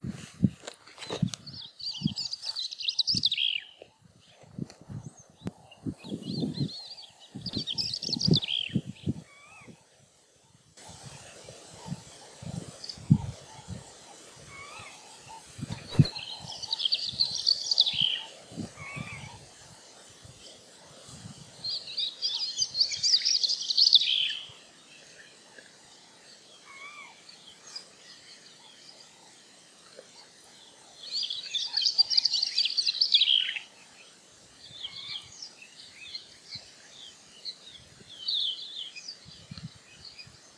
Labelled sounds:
Cape Grassbird (Sphenoeacus afer)
- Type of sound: call
- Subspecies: natalensis
- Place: Mabusa, Nkangala, Mpumalanga, South Africa
- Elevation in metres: 1300
- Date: 2010-10-19 07:35